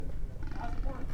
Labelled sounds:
Socotra Cormorant (Phalacrocorax nigrogularis)
- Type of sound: call
- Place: Kalba, Sharjah, United Arab Emirates
- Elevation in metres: 0
- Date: 2022-10-08 15:30
- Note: A group of rescued birds mostly adults but some juveniles therefore hard to know when birds were calling